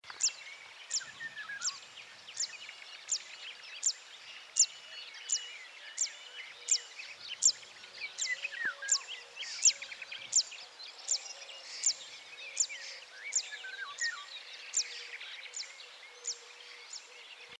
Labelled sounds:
Zitting Cisticola (Cisticola juncidis)
- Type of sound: song
- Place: Otok Pag, Vlašići and environment, Croatia
- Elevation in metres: 10
- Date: 2022-05-28 09:48